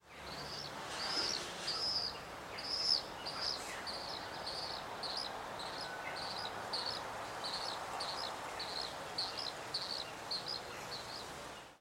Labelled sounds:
Common Swift (Apus apus)
- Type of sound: flight call
- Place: Fontvieille, Bouches-du-Rhône, Provence-Alpes-Côte d'Azur, France
- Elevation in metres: 20
- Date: 2020-06-21 07:30
- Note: odd call or maybe nesting somewhere ?